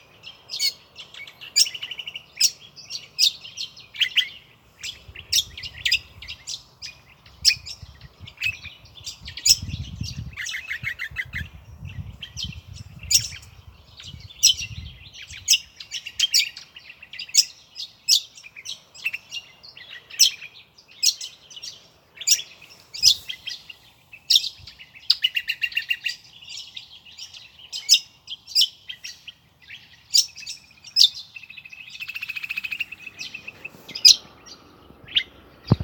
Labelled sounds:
Brown Honeyeater (Lichmera indistincta)
- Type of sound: dawn song